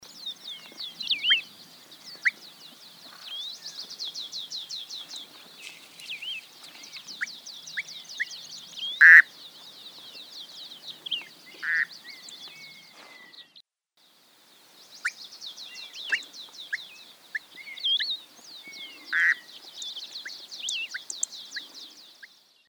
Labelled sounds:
Least Nighthawk (Chordeiles pusillus)
- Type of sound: call
- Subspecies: pusillus
- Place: Parque Nacional Serra da Canastra, São Roque de Minas, MG, Brazil
- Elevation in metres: 1350
- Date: 2002-10-30 05:50
- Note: Cerrado. Calls by one of two bird flushed from near a nest on the ground. These are calls A and B in our DVD-ROM 'Birds of Brazil'. Call A is a single 'wit' note, call B is a froglike croak